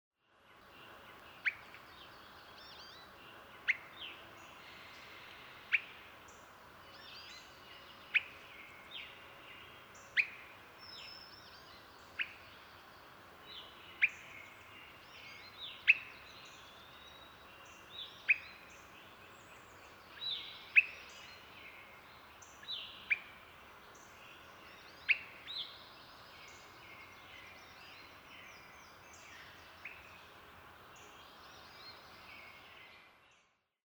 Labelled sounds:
Swainson's Thrush (Catharus ustulatus)
- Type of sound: call
- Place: Warren Woods Nature Study Area (near Three Oaks), Berrien County, Michigan, United States
- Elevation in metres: 200
- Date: 2011-05-17 07:40